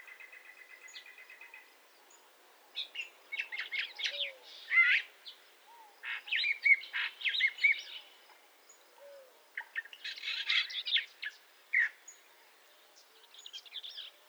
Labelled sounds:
Crissal Thrasher (Toxostoma crissale)
- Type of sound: song